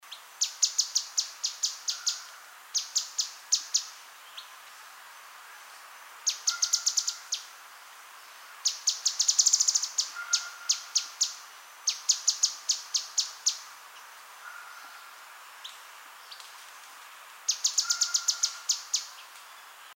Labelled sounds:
Grey-headed Canary-flycatcher (Culicicapa ceylonensis)
- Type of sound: call
- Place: Khao Yai National Park, Nakhon Ratchasima, Thailand
- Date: 2012-12-10 13:12
- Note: Bird in midstorey along beginning of Kong Kaeo nature trail behind park HQ. Bird both perched and moving from branch to branch during this recording